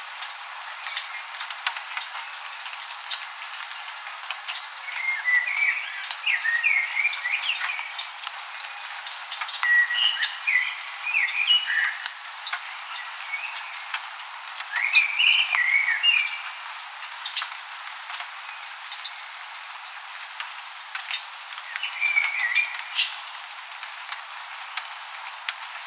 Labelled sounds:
Common Blackbird (Turdus merula)
- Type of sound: song